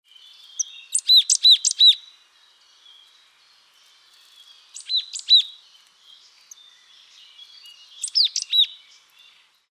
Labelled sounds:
Marsh Tit (Poecile palustris)
- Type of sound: alarm call
- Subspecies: palustris
- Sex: male
- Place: Lazdijų seniūnija (near Virbalai), Lazdijų rajono savivaldybė, Alytaus apskritis, Lithuania
- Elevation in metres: 180
- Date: 2016-06-29 15:00